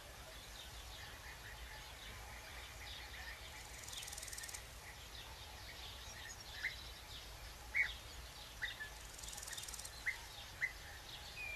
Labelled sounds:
European Bee-eater (Merops apiaster)